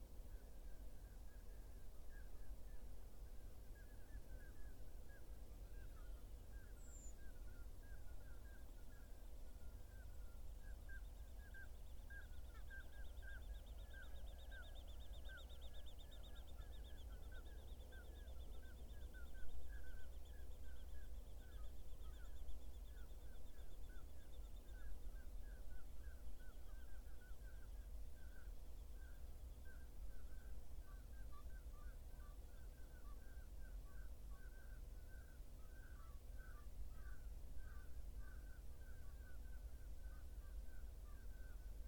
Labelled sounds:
Common Scoter (Melanitta nigra)
- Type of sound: call, flight call, nocturnal flight call
- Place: Flamborough, East Riding of Yorkshire, England, United Kingdom
- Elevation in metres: 50
- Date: 2022-03-29 00:15